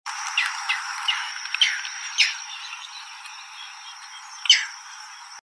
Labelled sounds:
Striated Heron (Butorides striata)
- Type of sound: song
- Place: Piscicola NY, Colombia
- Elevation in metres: 900
- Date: 2020-09-13 08:00